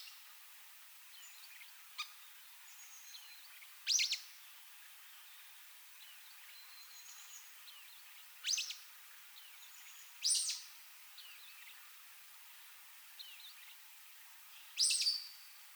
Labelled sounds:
Sulphur-bellied Flycatcher (Myiodynastes luteiventris)
- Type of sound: song